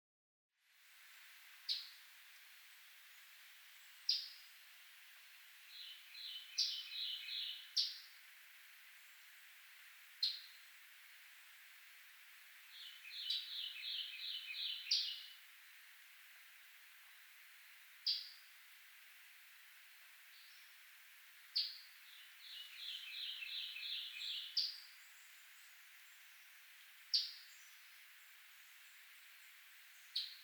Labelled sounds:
Kentucky Warbler (Geothlypis formosa)
- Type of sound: call, song
- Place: Houchins Ferry Rd, Mammoth Cave National Park, Kentucky, United States
- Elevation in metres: 260
- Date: 2013-05-23 17:24